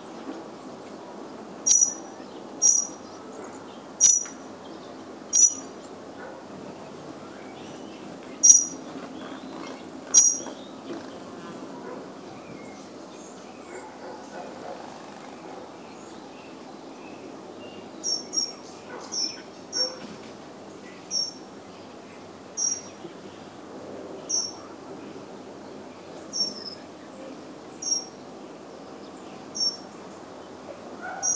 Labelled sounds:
Dunnock (Prunella modularis)
- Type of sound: call